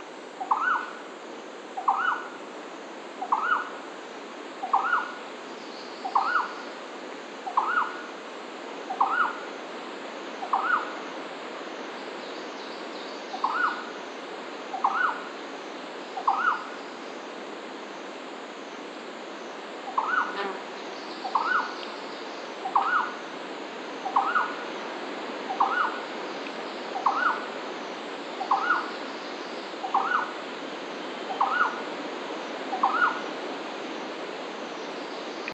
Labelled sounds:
Necklaced Barbet (Psilopogon auricularis)
- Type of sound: song